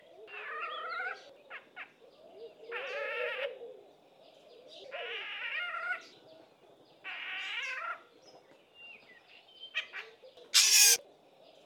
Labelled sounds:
Fork-tailed Drongo (Dicrurus adsimilis)
- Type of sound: call, mimicry/imitation
- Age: adult
- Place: Makana Local Municipality (near Grahamstown), Western District, Eastern Cape, South Africa
- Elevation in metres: 600
- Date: 2020-11-29 06:00
- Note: This Fork-tailed Drongo was mimicking my cat that was sitting below it on the lawn